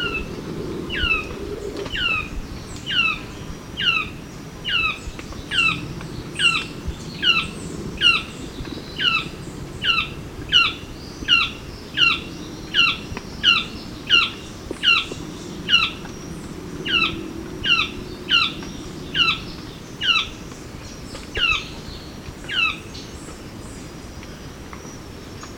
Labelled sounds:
El Oro Tapaculo (Scytalopus robbinsi)
- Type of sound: song